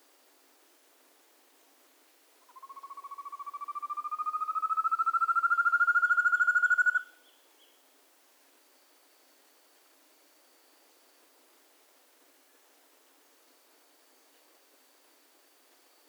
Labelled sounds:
Rufous-tailed Antthrush (Chamaeza ruficauda)
- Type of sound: song